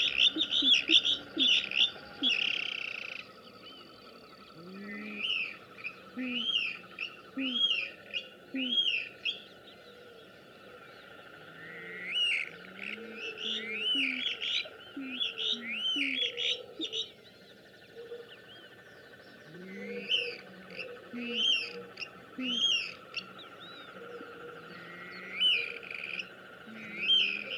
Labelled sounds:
Plumbeous Rail (Pardirallus sanguinolentus)
- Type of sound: song